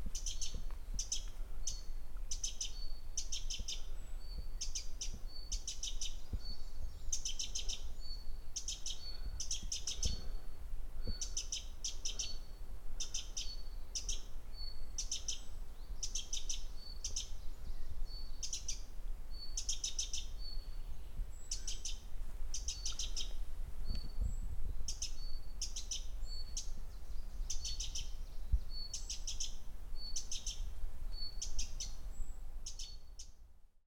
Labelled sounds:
Eurasian Wren (Troglodytes troglodytes)
- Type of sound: song